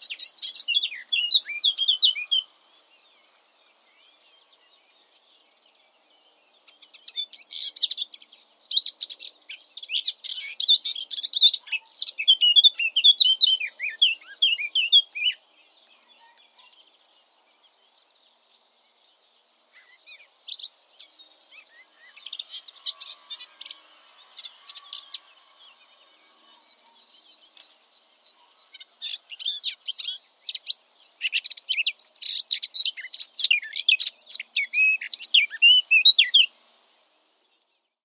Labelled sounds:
Eurasian Blackcap (Sylvia atricapilla)
- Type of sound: song